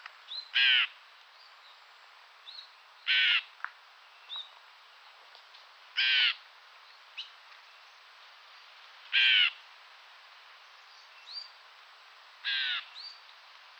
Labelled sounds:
Rose-throated Tanager (Piranga roseogularis)
- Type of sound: call